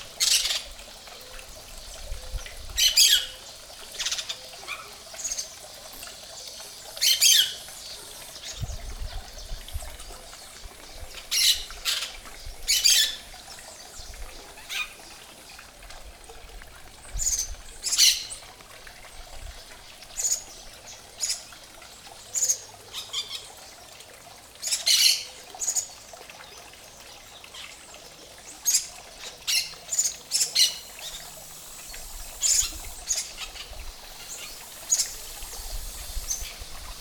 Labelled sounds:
Yellow-chevroned Parakeet (Brotogeris chiriri)